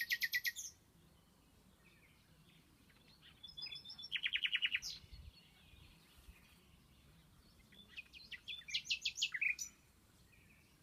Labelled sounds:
Common Nightingale (Luscinia megarhynchos)
- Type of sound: song